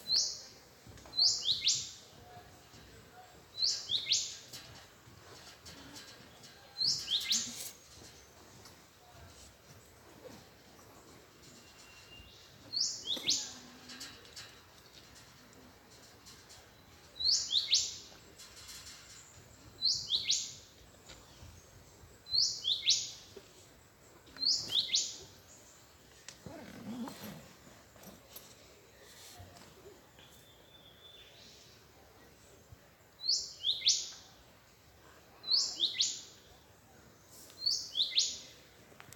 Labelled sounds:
Australian Golden Whistler (Pachycephala pectoralis)
- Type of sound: song
- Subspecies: youngi
- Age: adult
- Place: Blue Mountains (near Katoomba), Blue Mountains City Council, New South Wales, Australia
- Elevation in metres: 1000
- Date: 2023-03-18 13:22